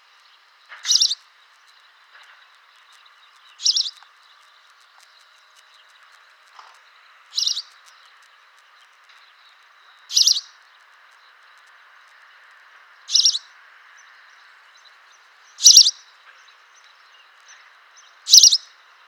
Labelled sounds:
House Sparrow (Passer domesticus)
- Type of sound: song